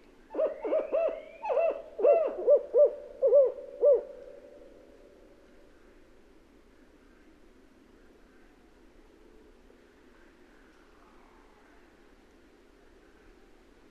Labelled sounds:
Fulvous Owl (Strix fulvescens)
- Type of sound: song